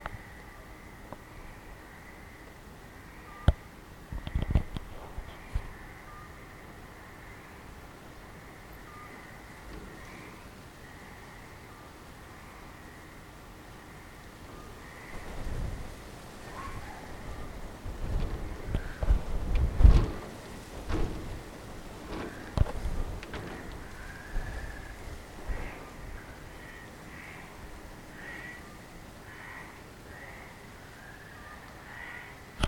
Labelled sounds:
Eurasian Scops Owl (Otus scops)
- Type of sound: song
- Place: adissan / Adissan, France
- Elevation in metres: 75
- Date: 2023-03-19 20:30